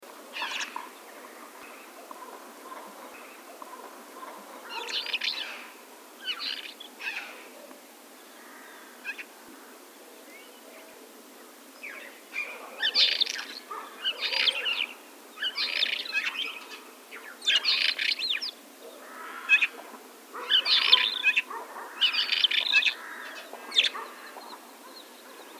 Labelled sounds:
Northern Wheatear (Oenanthe oenanthe)
- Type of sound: song
- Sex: male
- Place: Mongonmorit, Tov, Mongolia
- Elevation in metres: 2000
- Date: 2013-05-09 05:30